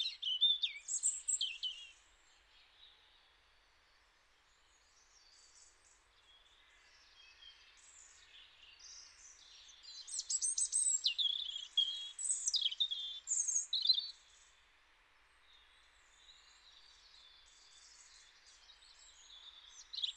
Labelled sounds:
European Robin (Erithacus rubecula)